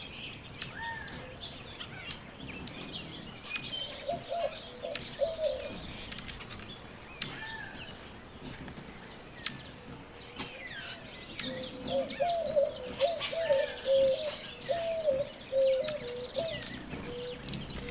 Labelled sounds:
Rivoli's Hummingbird (Eugenes fulgens)